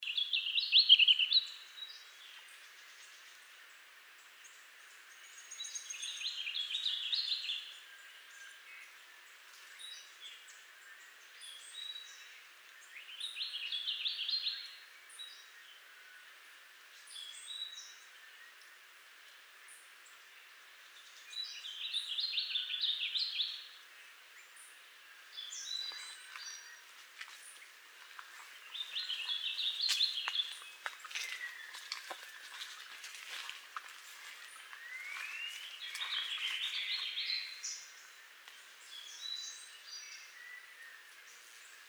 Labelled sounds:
Brown-capped Vireo (Vireo leucophrys)
- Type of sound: song
- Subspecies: strenuus
- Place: Canada Honda, near El Triunfo, Chiapas, Mexico
- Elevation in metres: 1300
- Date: 2015-03-27 10:33